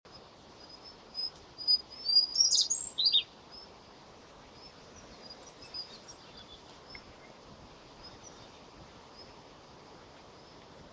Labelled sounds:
Indian Blue Robin (Larvivora brunnea)
- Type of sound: call, song
- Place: Yuksom, West Sikkim, Sikkim, India
- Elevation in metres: 1600
- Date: 2016-05-11 10:34